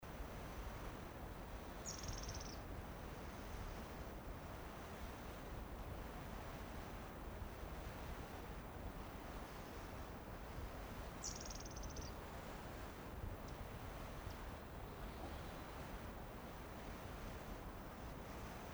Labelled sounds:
Cinnamon Flycatcher (Pyrrhomyias cinnamomeus)
- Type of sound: song, daytime song
- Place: Ecuador Upper Nono-Mindo Rd, Pichincha, Ecuador
- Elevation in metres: 2200
- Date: 1997-07-10 12:30